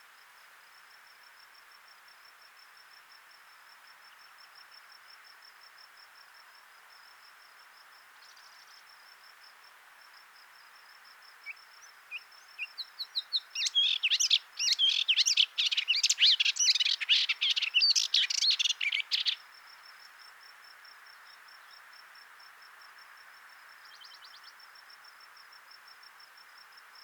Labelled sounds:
Melodious Warbler (Hippolais polyglotta)
- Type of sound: song